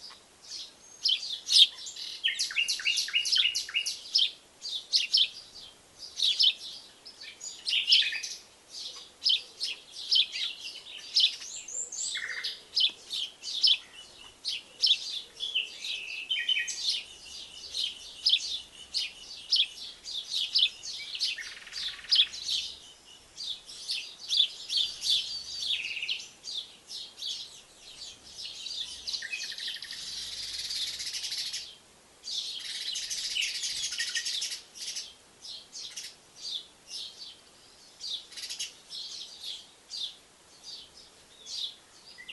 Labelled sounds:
House Sparrow (Passer domesticus)